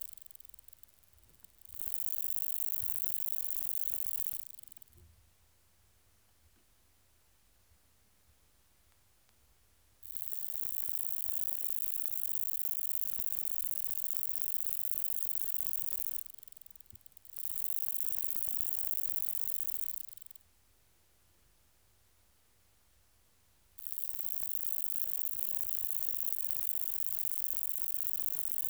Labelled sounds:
Long-winged Conehead (Conocephalus fuscus)
- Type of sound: calling song